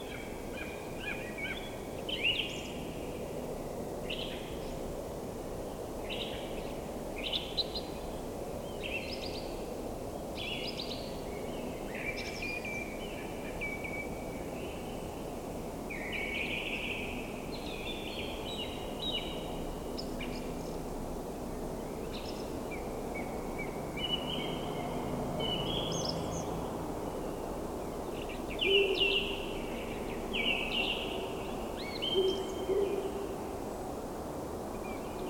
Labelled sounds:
Ural Owl (Strix uralensis)
- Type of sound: song